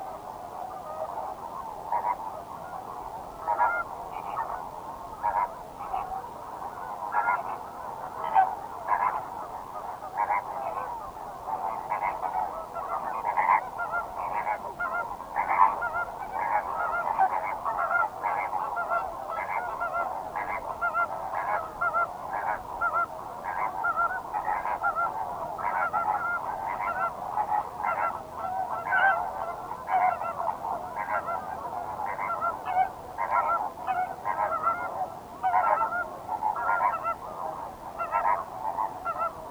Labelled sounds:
Greater Flamingo (Phoenicopterus roseus)
- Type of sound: call